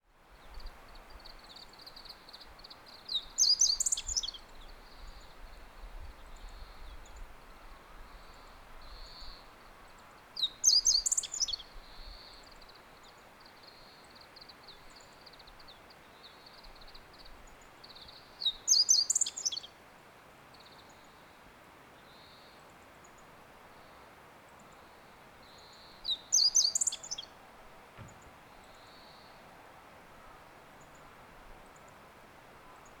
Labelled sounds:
Meadow Bunting (Emberiza cioides)
- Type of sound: song
- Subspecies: ciopsis
- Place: Nantan, Kyoto, Japan
- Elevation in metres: 260
- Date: 2013-03-05 12:46
- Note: Song between 2,000-10,000Hz. ID not 100% confirmed